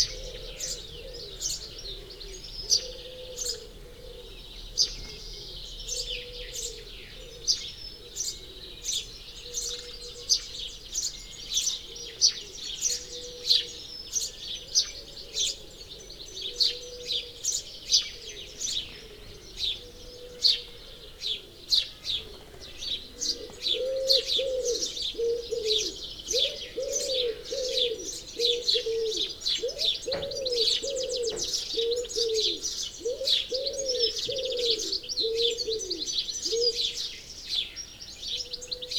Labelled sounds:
Eurasian Tree Sparrow (Passer montanus)
- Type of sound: call